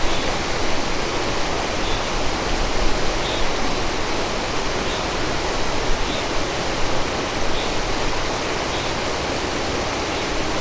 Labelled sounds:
Torrent Duck (Merganetta armata)
- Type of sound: call